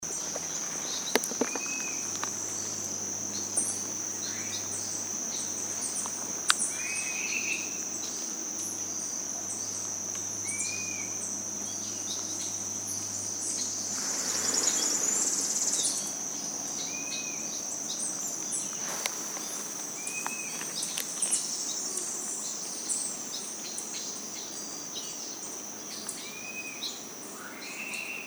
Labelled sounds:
Grey-breasted Wood Wren (Henicorhina leucophrys)
- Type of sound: song
- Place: Septimo Paraiso, Mindo, Pichincha, Ecuador
- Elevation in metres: 1400
- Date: 2014-12-20 08:00
- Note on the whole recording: They were common in Septimo paraiso